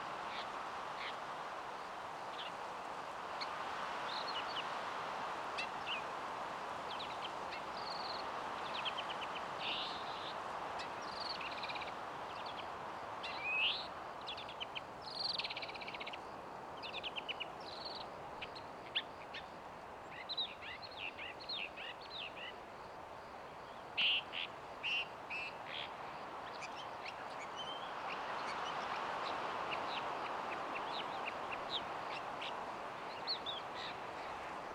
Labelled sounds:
Woodchat Shrike (Lanius senator)
- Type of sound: song